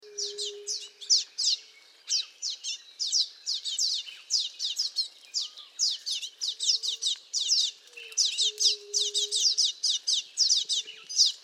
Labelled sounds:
Black-headed Siskin (Spinus notatus)
- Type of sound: call
- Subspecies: forreri
- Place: Reserva Ecológica Sierra de San Juan--La Noria, Nayarit, Mexico
- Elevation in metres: 1400
- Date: 2019-04-24 08:00
- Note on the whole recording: calls from a flock, perhaps the same as recorded earlier (XC500476)